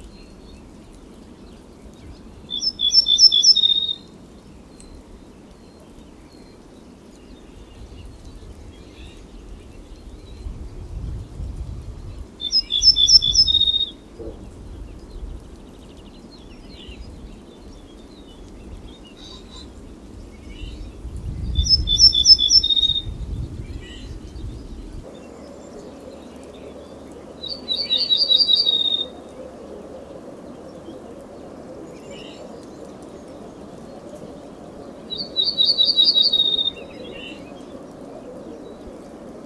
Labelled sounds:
Ortolan Bunting (Emberiza hortulana)
- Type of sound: song